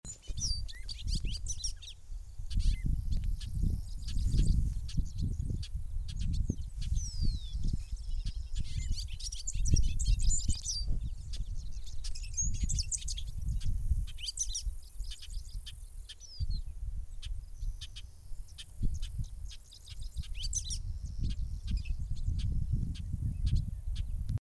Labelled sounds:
Bobolink (Dolichonyx oryzivorus)
- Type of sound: alarm call, song
- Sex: female, male
- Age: adult
- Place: Wheatland, Cass County, North Dakota, United States
- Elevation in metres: 300
- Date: 2020-07-04 10:00
- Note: Near a nest, pair is agitated. Male is singing, female is calling